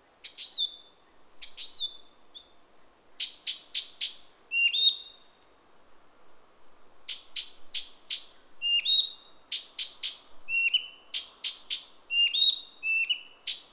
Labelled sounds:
Blyth's Reed Warbler (Acrocephalus dumetorum)